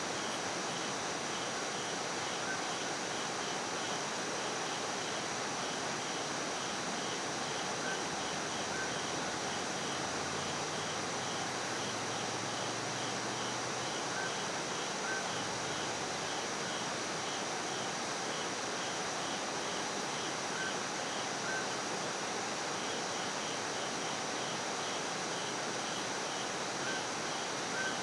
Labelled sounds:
Mountain Scops Owl (Otus spilocephalus)
- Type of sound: song
- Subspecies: hambroecki
- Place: Taiwan, Chiayi County, Taiwan Province
- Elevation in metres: 420
- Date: 2020-10-03 22:26